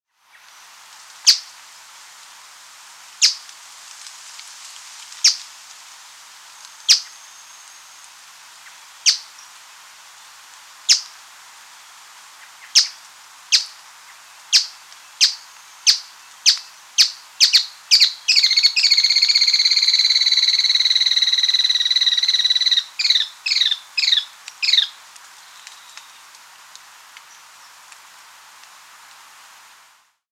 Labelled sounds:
Ash-colored Tapaculo (Myornis senilis)
- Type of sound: call
- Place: Podocarpus Cajanuma, Loja, Ecuador
- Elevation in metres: 2500
- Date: 1992-12-25
- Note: ID certainty 100%. (Archiv. tape 35 side B track 27 seq. A)